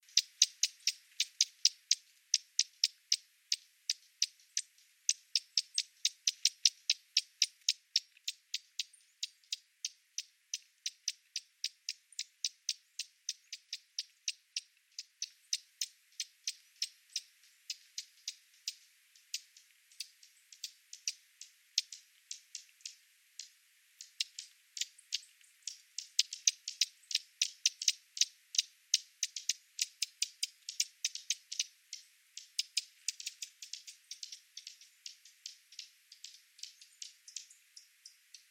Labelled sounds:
Patagonian Sierra Finch (Phrygilus patagonicus)
- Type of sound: call
- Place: Torres del Paine, XII Region, Chile
- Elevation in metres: 90
- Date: 2015-04-13 09:30